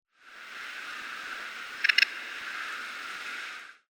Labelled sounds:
Crested Caracara (Caracara plancus)
- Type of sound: call
- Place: River Lakes Conservation Area near Viera, Brevard Co, Florida, United States
- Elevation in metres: 0
- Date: 2014-01-22 08:14